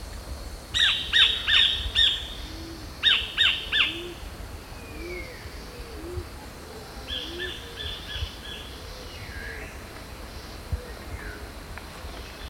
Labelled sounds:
Melanesian Kingfisher (Todiramphus tristrami)
- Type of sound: song